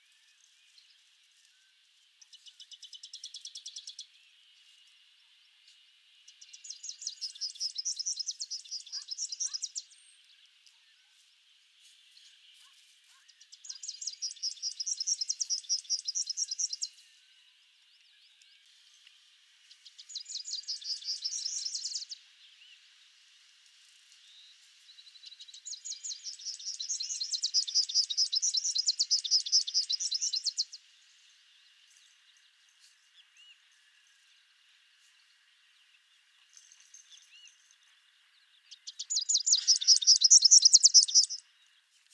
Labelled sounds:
Rufous-capped Warbler (Basileuterus rufifrons)
- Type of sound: song